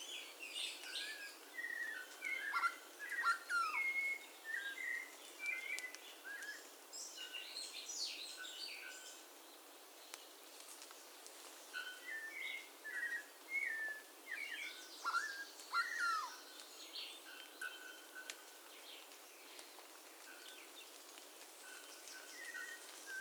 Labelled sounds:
Hooded Berryeater (Carpornis cucullata)
- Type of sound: song